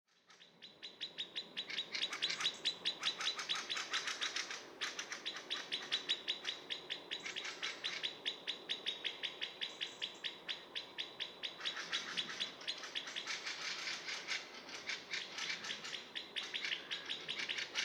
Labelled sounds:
Fieldfare (Turdus pilaris)
- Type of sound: alarm call
- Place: Källedalen, Fröstorp, Tibro, Västergötland, Sweden
- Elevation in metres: 140
- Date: 2016-05-03 21:33